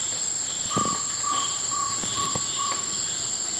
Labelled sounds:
Jungle Owlet (Glaucidium radiatum)
- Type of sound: call
- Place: Nilambur, Malappuram, Kerala, India
- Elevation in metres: 40
- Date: 2014-09-05 06:30